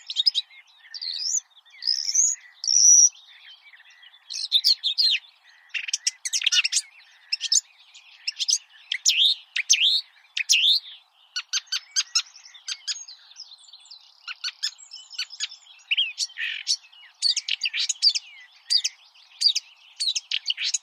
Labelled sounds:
Marsh Warbler (Acrocephalus palustris)
- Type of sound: song